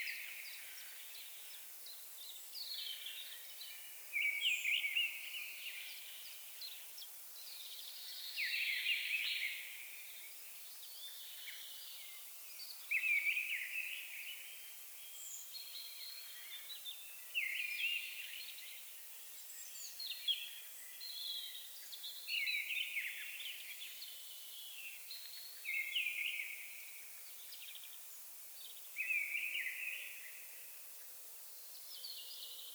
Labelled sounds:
Mistle Thrush (Turdus viscivorus)
- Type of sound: song